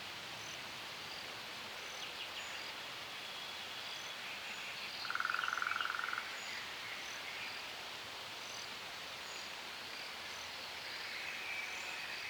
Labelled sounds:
Lesser Spotted Woodpecker (Dryobates minor)
- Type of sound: drumming